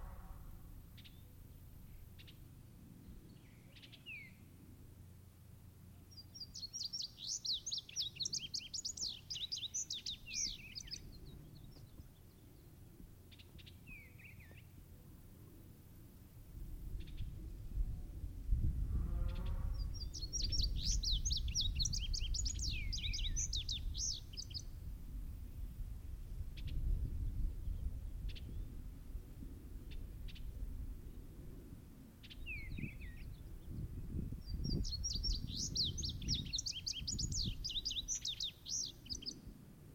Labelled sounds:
Indigo Bunting (Passerina cyanea)
- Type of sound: song